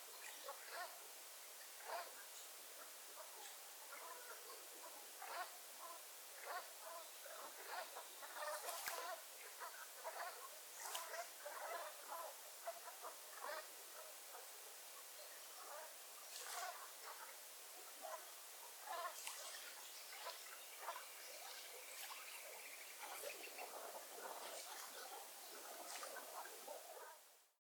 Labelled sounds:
Brant Goose (Branta bernicla)
- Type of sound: alarm call